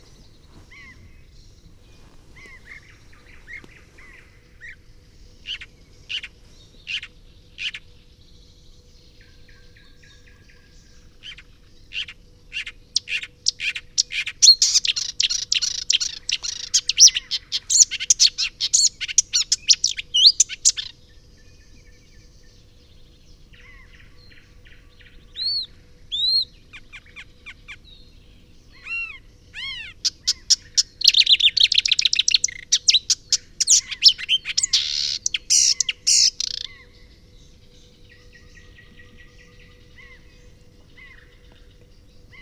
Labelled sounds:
Marsh Warbler (Acrocephalus palustris)
- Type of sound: song